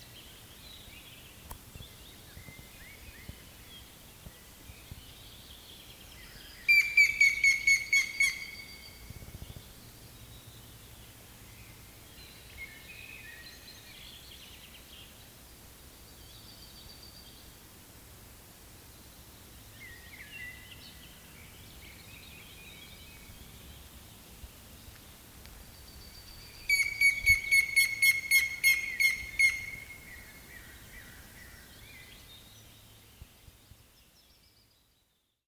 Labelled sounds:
Grey-headed Woodpecker (Picus canus)
- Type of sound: song